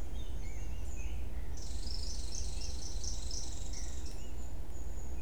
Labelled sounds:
Thorn-tailed Rayadito (Aphrastura spinicauda)
- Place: Estancilla, Valdivia, Chile
- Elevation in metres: 10
- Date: 2024-02-02 10:00